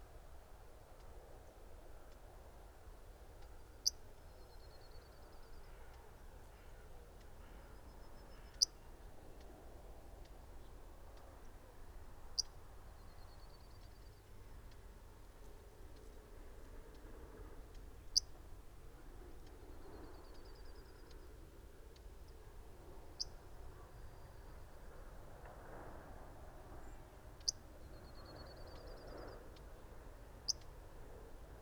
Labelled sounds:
Corn Bunting (Emberiza calandra)
- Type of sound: call